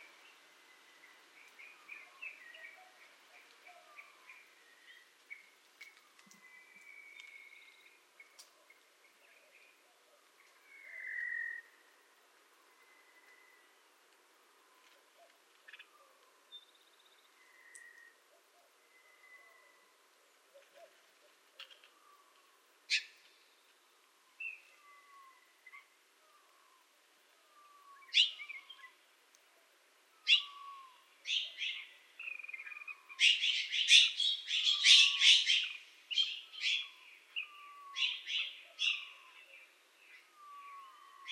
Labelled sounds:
Montezuma Quail (Cyrtonyx montezumae)